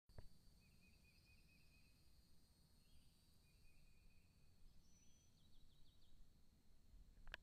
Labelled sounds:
Bachman's Sparrow (Peucaea aestivalis)
- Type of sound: song
- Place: Joe Kurz WMA, Georgia, United States
- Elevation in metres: 240
- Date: 2017-05-26 10:00
- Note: This lower-quality recording is simply here as a documentary ID track for eBird and the GADNR